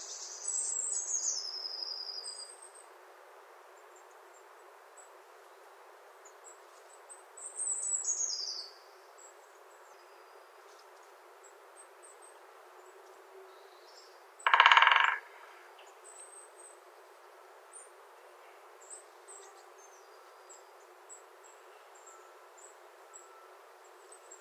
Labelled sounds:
Great Spotted Woodpecker (Dendrocopos major)
- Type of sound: drumming